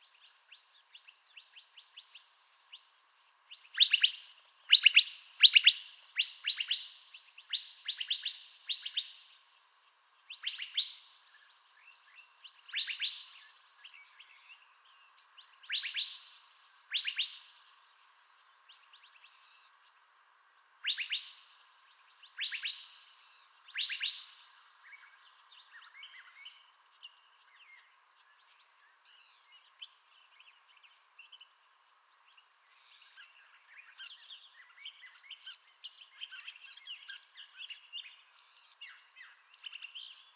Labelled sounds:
Curve-billed Thrasher (Toxostoma curvirostre)